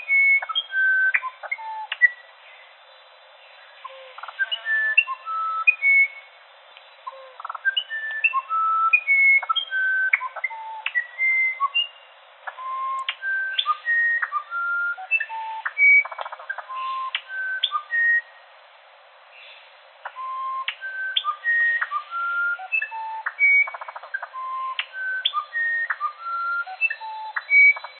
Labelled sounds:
Musician Wren (Cyphorhinus arada)
- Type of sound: song